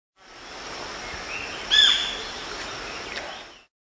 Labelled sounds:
Golden-olive Woodpecker (Colaptes rubiginosus)
- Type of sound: call
- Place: El Imposible National Park, western El Salvador, El Salvador
- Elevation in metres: 850
- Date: 2006-05-08